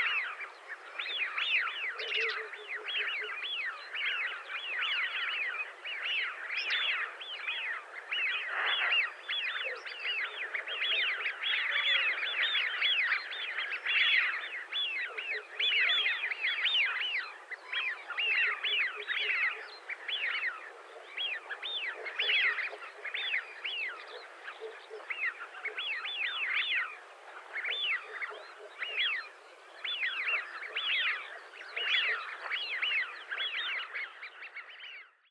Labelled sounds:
Eurasian Wigeon (Mareca penelope)
- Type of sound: call